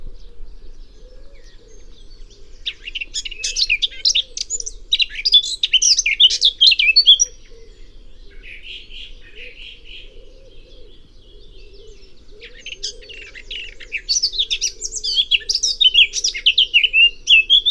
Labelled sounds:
Eurasian Blackcap (Sylvia atricapilla)
- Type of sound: song
- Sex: male
- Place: Ryedale District (near Helperthorpe), North Yorkshire, England, United Kingdom
- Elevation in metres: 80
- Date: 2009-05-30 06:10
- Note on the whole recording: Blackcap song ... not filtered ... parabolic